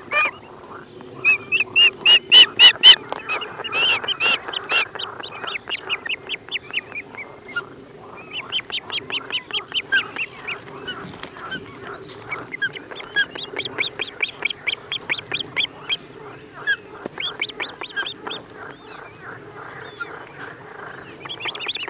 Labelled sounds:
Western Osprey (Pandion haliaetus)
- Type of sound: call